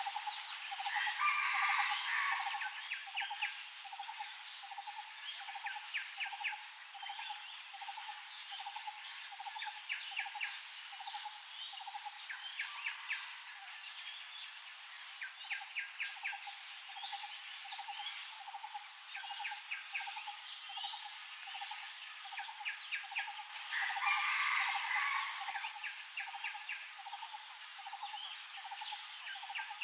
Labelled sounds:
Red Junglefowl (Gallus gallus)
- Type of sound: song
- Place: Tambon Mu Si, Amphoe Pak Chong, Chang Wat Nakhon Ratchasima, Thailand
- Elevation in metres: 800
- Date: 2017-01-20 09:30